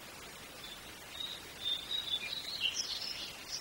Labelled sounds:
Lesser Shortwing (Brachypteryx leucophris)
- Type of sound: call, song
- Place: Fraser's Hill, Pahang, Malaysia
- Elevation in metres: 1200
- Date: 2015-03-27 09:30